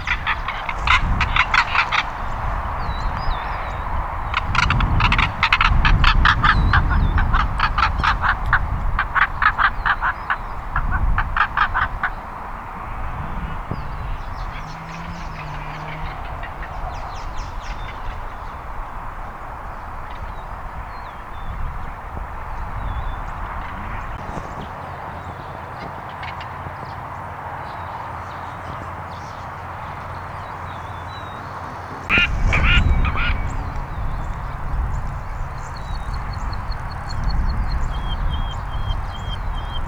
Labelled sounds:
Northern Black Korhaan (Afrotis afraoides)